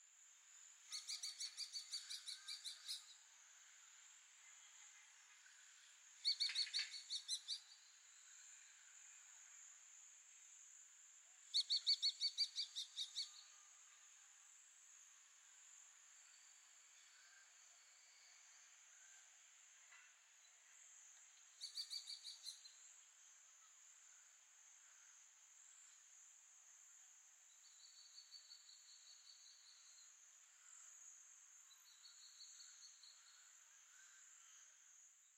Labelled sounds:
Common Kestrel (Falco tinnunculus)
- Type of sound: call
- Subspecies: rufescens
- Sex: male
- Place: Cocody, Abidjan, Ivory Coast
- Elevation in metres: 30
- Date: 2015-07-30 18:30
- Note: Male near presumed breeding site (female also present). Traffic noise filtered out